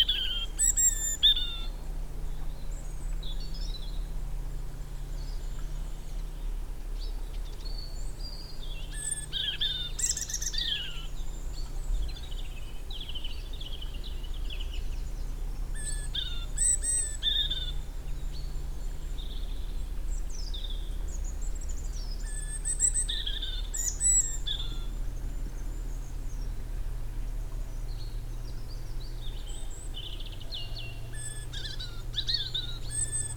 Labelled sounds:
European Robin (Erithacus rubecula)
- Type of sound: song